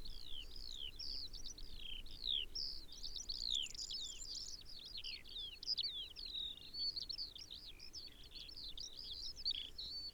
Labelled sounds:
Eurasian Skylark (Alauda arvensis)
- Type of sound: song